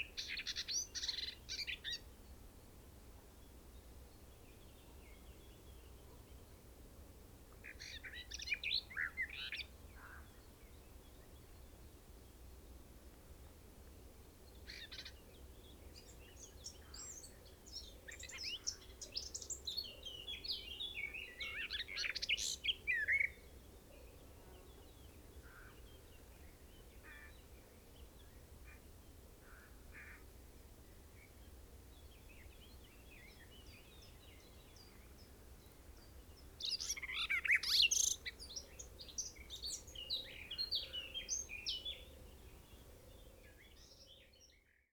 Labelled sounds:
Garden Warbler (Sylvia borin)
- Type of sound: song